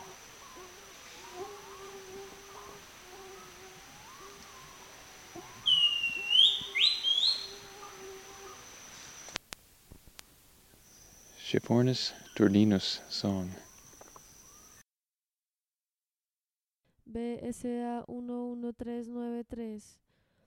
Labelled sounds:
Russet-winged Schiffornis (Schiffornis stenorhyncha)
- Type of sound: song
- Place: Huila, San Agustin, Colombia
- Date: 1990-12-18